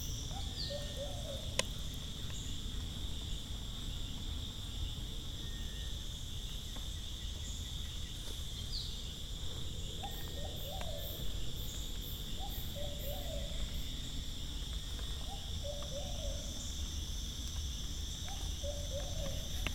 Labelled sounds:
Plumbeous Pigeon (Patagioenas plumbea)
- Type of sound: song
- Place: Allpahuayo Mishana Reserve, Loreto, Peru
- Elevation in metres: 140
- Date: 2020-03-15 08:00